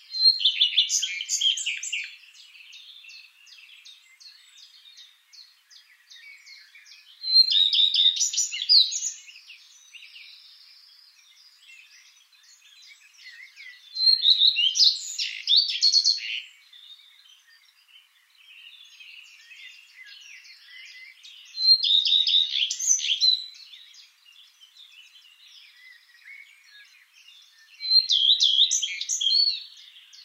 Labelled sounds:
Common Redstart (Phoenicurus phoenicurus)
- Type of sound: song